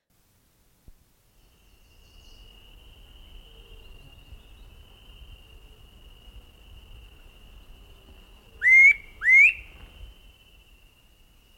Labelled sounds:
Santa Marta Antpitta (Grallaria bangsi)
- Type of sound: song
- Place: PNN Sierra Nevada de Santa Marta, Santa Marta, Magdalena, Colombia
- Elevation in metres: 2600
- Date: 2003-05-18